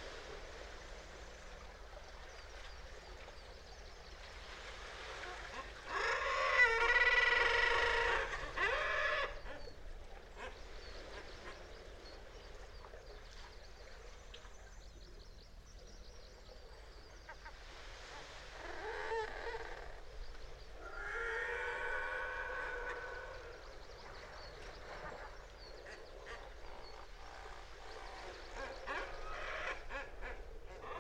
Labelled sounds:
Common Murre (Uria aalge)
- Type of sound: call